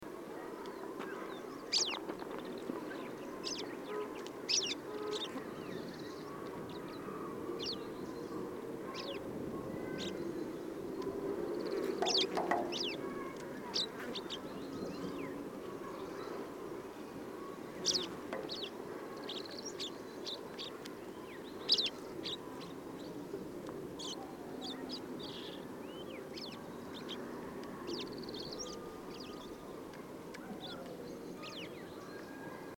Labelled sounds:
Yemen Serin (Crithagra menachensis)
- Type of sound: call
- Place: Dhofar, Tawi Atayr, Oman
- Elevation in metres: 200
- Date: 2010-01-31 11:00
- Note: Birds seen at about 30m. Another series of calls